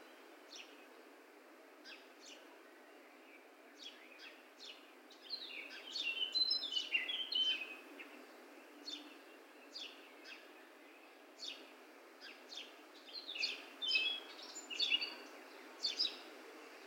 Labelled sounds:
House Sparrow (Passer domesticus)